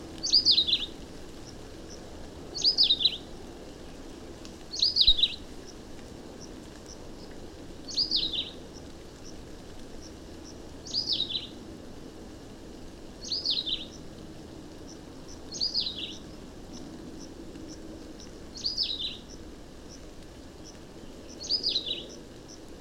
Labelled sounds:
Lesser Greenlet (Pachysylvia decurtata)
- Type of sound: song
- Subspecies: phillipsi
- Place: Chemuyil predio el venado Tulum, Quintana Roo, Mexico
- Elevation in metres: 10
- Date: 2018-06-26 10:30